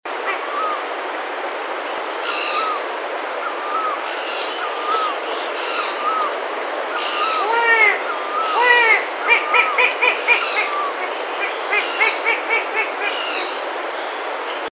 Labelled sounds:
Cabot's Tragopan (Tragopan caboti)
- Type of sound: call
- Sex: male
- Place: Emei Feng, Fujian, China
- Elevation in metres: 1200
- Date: 2014-05-14 07:13
- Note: Same bird as XC186682,XC186684